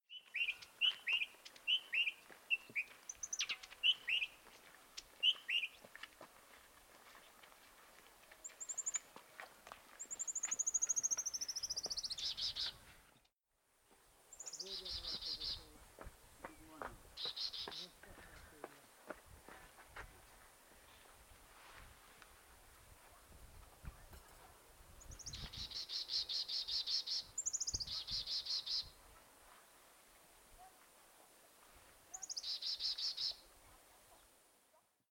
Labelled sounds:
White-backed Black Tit (Melaniparus leuconotus)
- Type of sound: call
- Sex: male
- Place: Asheton Maryam Monastery, North Wello, Amhara, Ethiopia
- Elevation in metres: 3100
- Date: 2019-04-08 11:00
- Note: Noisy pair calling back to pishing and playback in crowns of junipers in a small patch a little beyond monastery. Two cuts taken a minute or so apart. High pass filter applied at 1000Hz to remove some distracting low background hum